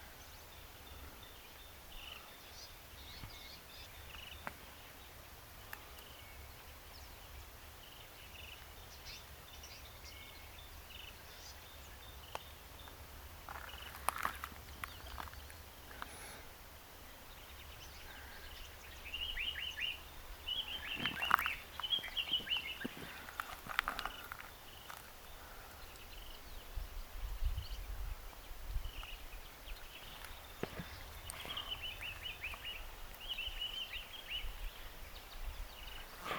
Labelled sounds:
African Paradise Flycatcher (Terpsiphone viridis)
- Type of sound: call